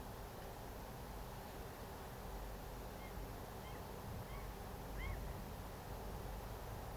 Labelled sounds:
Common Gull (Larus canus)
- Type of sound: nocturnal flight call
- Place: Great Britain (near Ashton-in-Makerfield), Greater Manchester, England, United Kingdom
- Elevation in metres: 50
- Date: 2021-03-24 21:00